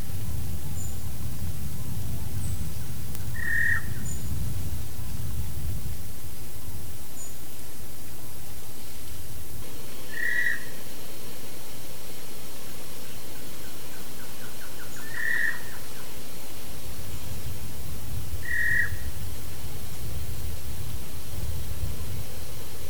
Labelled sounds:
Lesser Ground Cuckoo (Morococcyx erythropygus)
- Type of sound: song?